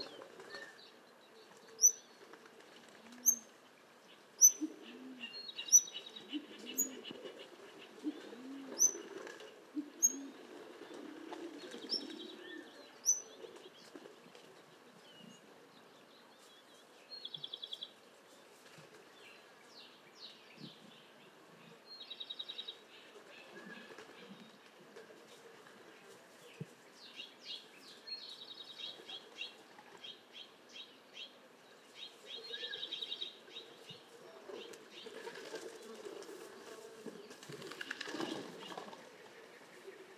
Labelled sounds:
Band-tailed Pigeon (Patagioenas fasciata)